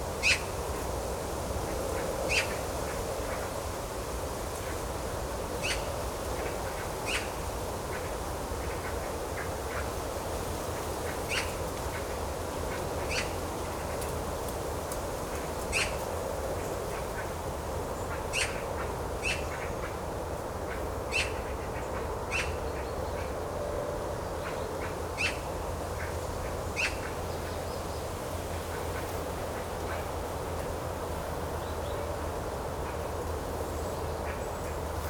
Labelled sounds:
Eurasian Magpie (Pica pica)